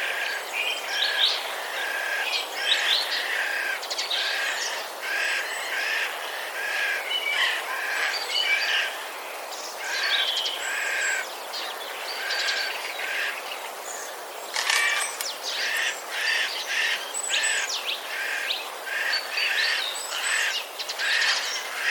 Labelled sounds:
Eurasian Jay (Garrulus glandarius)
- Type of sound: call